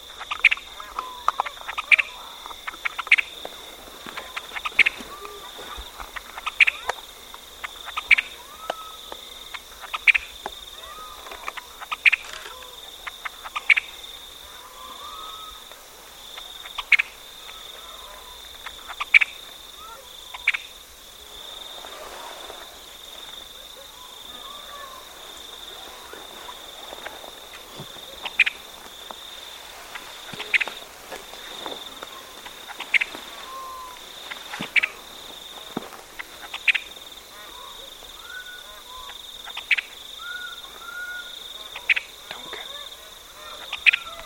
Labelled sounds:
Painted Sandgrouse (Pterocles indicus)
- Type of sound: call
- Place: Siyana, Jalore, Rajasthan, India
- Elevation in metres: 180
- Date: 2016-01-17 18:30